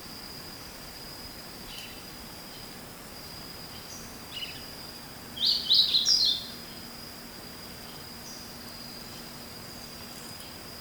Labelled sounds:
Blackish-blue Seedeater (Amaurospiza moesta)
- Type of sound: song